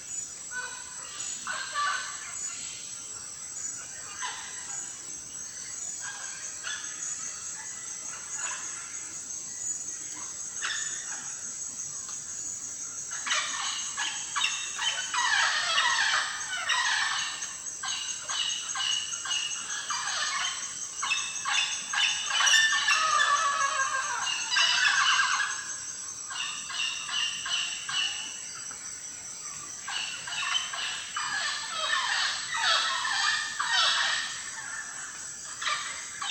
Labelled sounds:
Southern Mealy Amazon (Amazona farinosa)
- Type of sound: song